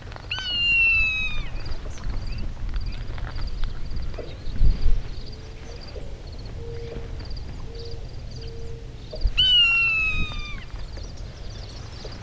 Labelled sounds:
Swainson's Hawk (Buteo swainsoni)
- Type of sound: call